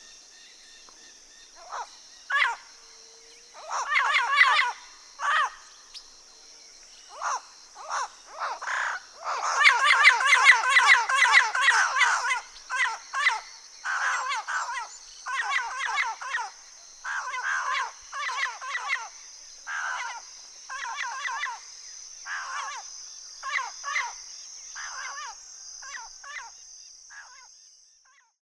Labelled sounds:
Yellow-crowned Amazon (Amazona ochrocephala)
- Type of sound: canto em voo